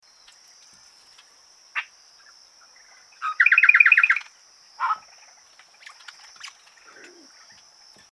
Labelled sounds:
Lesser Swamp Warbler (Acrocephalus gracilirostris)
- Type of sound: song
- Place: Chikuni, Bangweulu, Zambia
- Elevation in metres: 1200
- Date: 2022-09-19 10:00